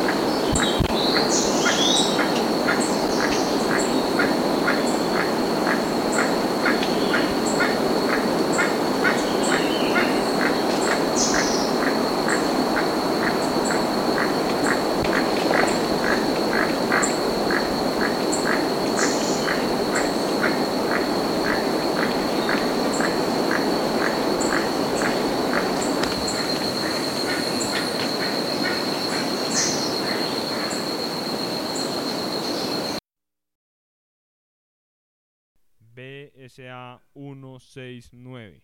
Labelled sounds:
White-throated Toucanet (Aulacorhynchus albivitta)
- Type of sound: song